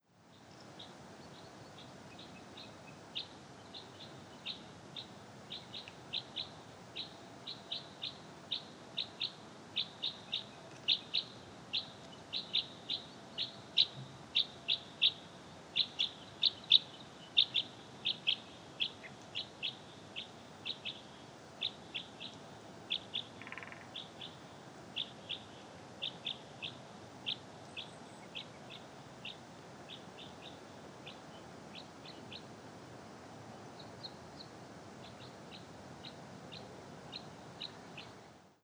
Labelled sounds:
Red Crossbill (Loxia curvirostra)
- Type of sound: flight call
- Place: Överrödå, Umeå, Västerbottens län, Sweden
- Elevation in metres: 280
- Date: 2022-01-23 09:30